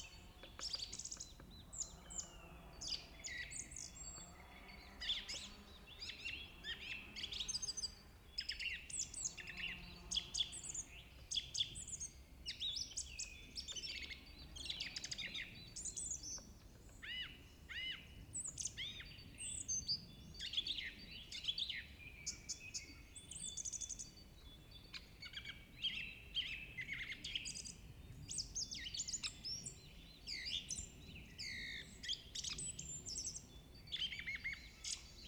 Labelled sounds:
Song Thrush (Turdus philomelos)
- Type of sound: song